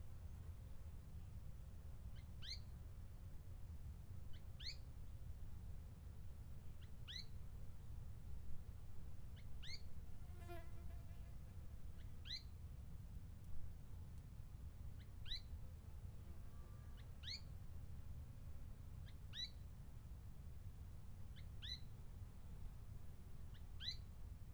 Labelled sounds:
Azara's Spinetail (Synallaxis azarae)